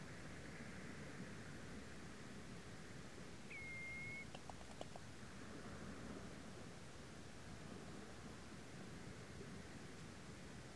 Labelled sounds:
Common Redshank (Tringa totanus)
- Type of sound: alarm call
- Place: Barleycove, County Cork, Ireland
- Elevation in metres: 0
- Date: 2022-07-07 07:00